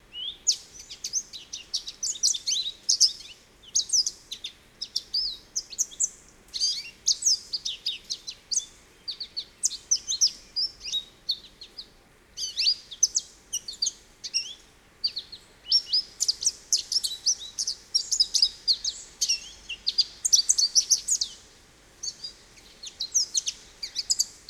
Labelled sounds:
American Goldfinch (Spinus tristis)
- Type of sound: song
- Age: adult
- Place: Upper Queen's Park Stratford (near Stratford), Perth County, Ontario, Canada
- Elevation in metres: 360
- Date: 2019-04-02 15:00
- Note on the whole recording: Homemade parabolic using EM172s, in backyard tree